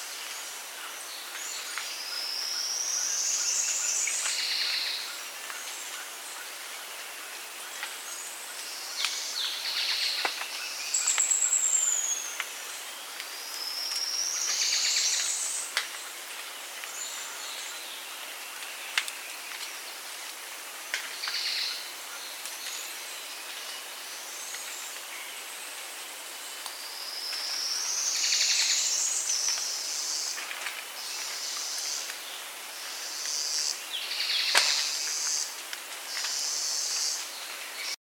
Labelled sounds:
Peruvian Treehunter (Thripadectes scrutator)
- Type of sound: call